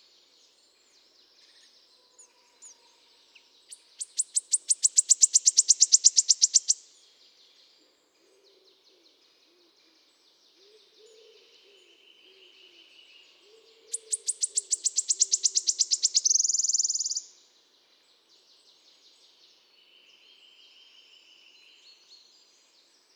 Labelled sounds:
Wood Warbler (Phylloscopus sibilatrix)